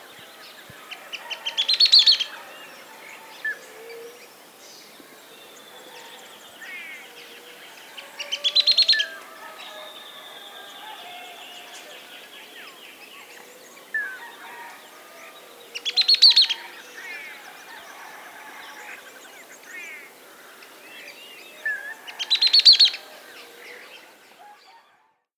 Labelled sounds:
Mouse-colored Tyrannulet (Phaeomyias murina)
- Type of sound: song
- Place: Mana Dulce, Cundinamarca, Colombia
- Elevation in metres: 380
- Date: 2020-03-05 09:00